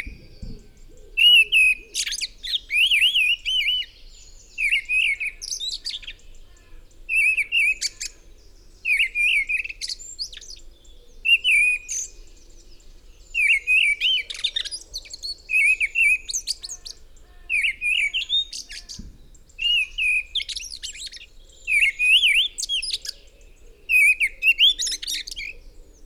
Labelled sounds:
Mistle Thrush (Turdus viscivorus)
- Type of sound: song